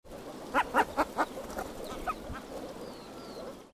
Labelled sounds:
Ruff (Calidris pugnax)
- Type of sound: call
- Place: Gmina Zduny (near Zalesie), łowicki, województwo łódzkie, Poland
- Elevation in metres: 80
- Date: 2015-03-29 15:00